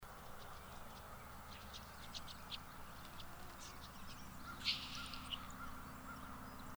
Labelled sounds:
Nelson's Sparrow (Ammospiza nelsoni)
- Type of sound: call
- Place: Mount Desert Island (near Southwest Harbor), Hancock County, Maine, United States
- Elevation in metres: 0
- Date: 2021-07-07 05:50